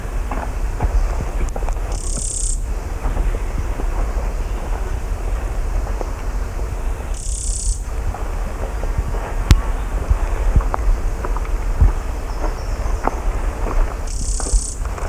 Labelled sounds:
Crescent-chested Warbler (Oreothlypis superciliosa)
- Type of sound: song
- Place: La Cumbre, Oaxaca, Mexico
- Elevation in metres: 2800
- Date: 1995-02-27